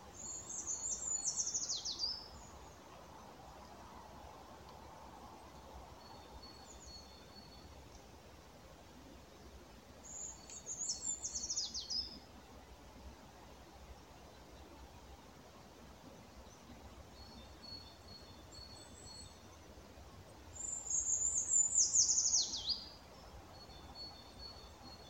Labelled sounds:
Eurasian Treecreeper (Certhia familiaris)
- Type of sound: song